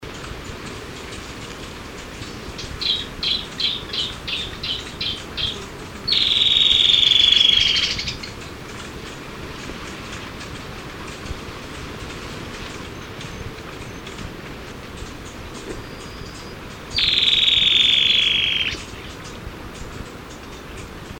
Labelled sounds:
Streak-headed Woodcreeper (Lepidocolaptes souleyetii)
- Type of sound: song
- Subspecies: esmeraldae
- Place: Guayas: 13.5 km N Salanguillo, Ecuador
- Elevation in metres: 250
- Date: 1992-07-19 13:30